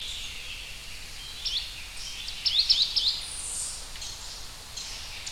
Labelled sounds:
Northern Tufted Flycatcher (Mitrephanes phaeocercus)
- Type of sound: song
- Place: Lagos de Montebello, Chiapas, Mexico
- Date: 2003-04-12 08:15
- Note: ID certainty 100%. (Archiv. tape 164 side B track 31 seq. A)